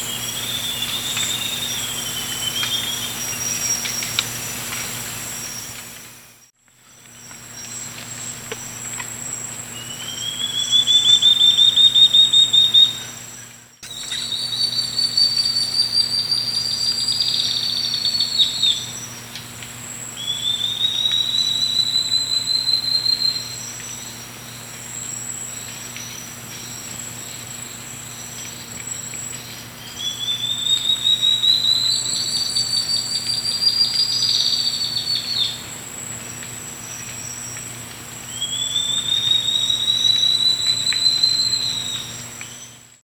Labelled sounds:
Ocellated Antbird (Phaenostictus mcleannani)
- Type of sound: song